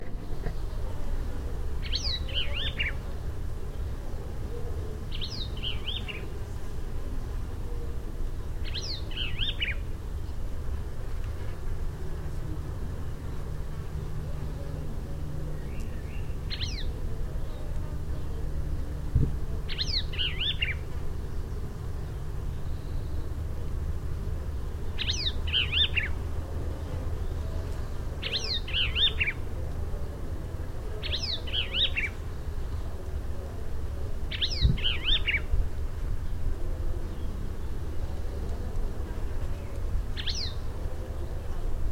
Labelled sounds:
Slaty Vireo (Vireo brevipennis)
- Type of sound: song
- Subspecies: brevipennis
- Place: Aquila, Veracruz, Mexico
- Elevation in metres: 2100
- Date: 2015-08-02 07:30